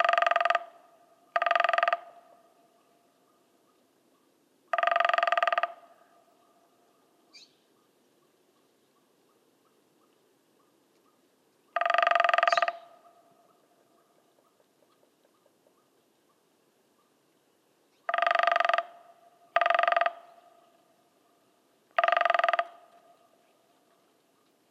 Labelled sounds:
Arizona Woodpecker (Leuconotopicus arizonae)
- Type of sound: drumming